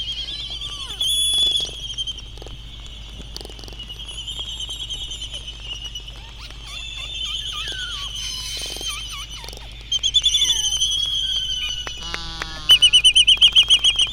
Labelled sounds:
Laysan Albatross (Phoebastria immutabilis)